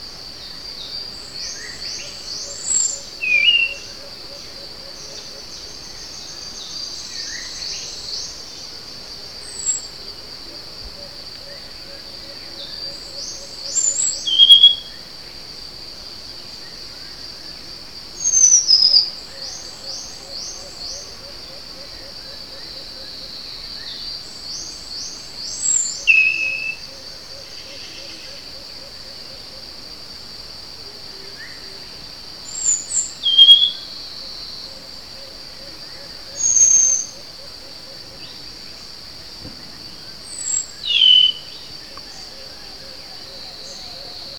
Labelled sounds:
Blue-breasted Blue Flycatcher (Cyornis herioti)
- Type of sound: song